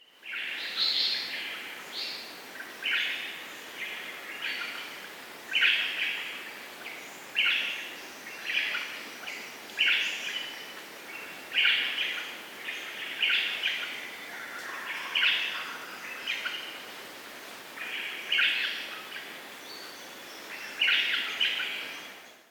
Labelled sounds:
Crimson Rosella (Platycercus elegans)
- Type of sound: song
- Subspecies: elegans
- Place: Border Ranges National Park (near Border Ranges), New South Wales, Australia
- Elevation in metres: 800
- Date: 2013-07-16 10:00